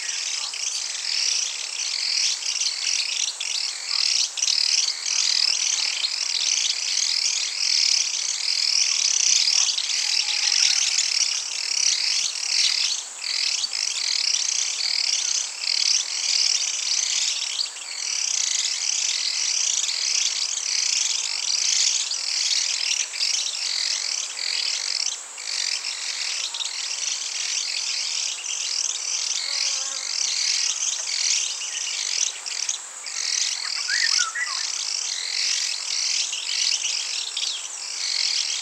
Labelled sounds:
Chestnut-fronted Helmetshrike (Prionops scopifrons)
- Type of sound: call